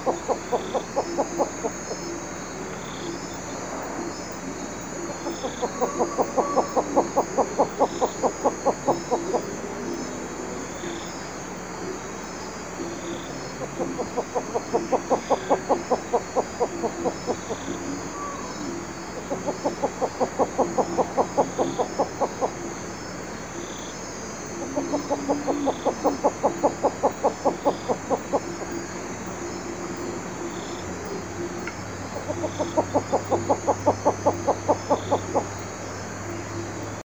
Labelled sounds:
Pacific Screech Owl (Megascops cooperi)
- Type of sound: song